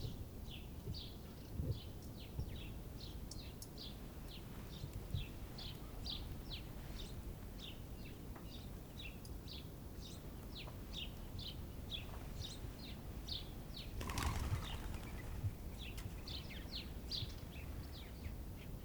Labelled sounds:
Red-winged Blackbird (Agelaius phoeniceus)
- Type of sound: call
- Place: Cut Bank, Glacier County, Montana, United States
- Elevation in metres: 1100
- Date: 2016-05-31 18:52